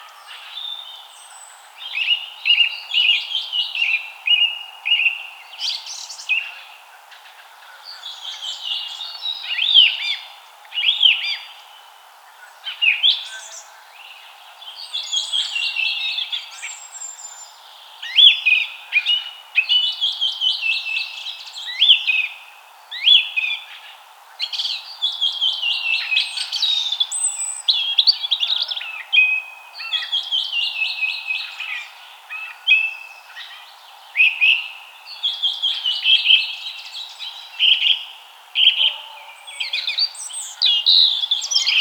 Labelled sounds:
Song Thrush (Turdus philomelos)
- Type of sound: song
- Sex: male
- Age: adult
- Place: Lesopark Shcholokovskiy Khutor (near Nizhnij Novgorod), Nizhny Novgorod Urban Okrug, Nizhegorodskaya oblast', Russian Federation
- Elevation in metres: 160
- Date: 2020-05-03 16:45